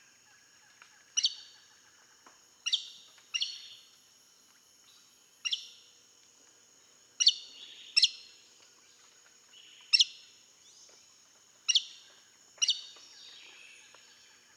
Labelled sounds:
Black-necked Aracari (Pteroglossus aracari)
- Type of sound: call